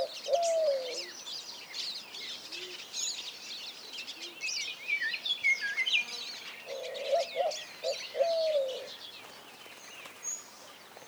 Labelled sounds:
Scott's Oriole (Icterus parisorum)
- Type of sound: song